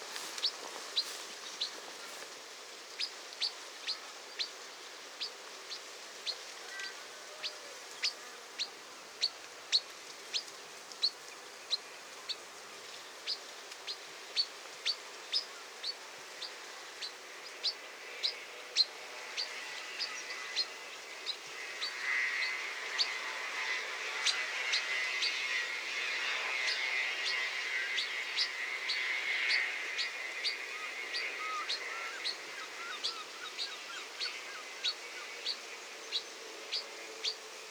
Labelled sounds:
European Pied Flycatcher (Ficedula hypoleuca)
- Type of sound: call